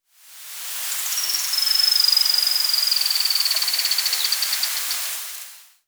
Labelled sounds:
Dusky-tailed Canastero (Pseudasthenes humicola)
- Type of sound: call, song
- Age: adult
- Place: Cerro La Campana - Santa Cecilia, Chile
- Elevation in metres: 360
- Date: 2024-01-21 19:30
- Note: ZOOM0001_Tr1 - Canastero Chileno 6.wav